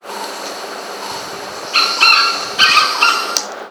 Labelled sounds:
Grey Junglefowl (Gallus sonneratii)
- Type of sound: call, song
- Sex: male
- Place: Mumbai, Mumbai Suburban, Maharashtra, India
- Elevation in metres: 70
- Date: 2016-05-07 19:00
- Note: The Bird was close in the bush but could not see it due to low light